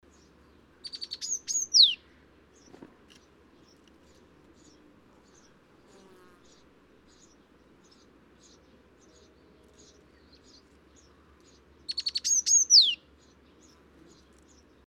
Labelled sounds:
Azure Tit (Cyanistes cyanus)
- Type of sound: song
- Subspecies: yenisseensis
- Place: Khairkan Uul below, Mongolia
- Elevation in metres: 1260
- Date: 2013-06-10 12:14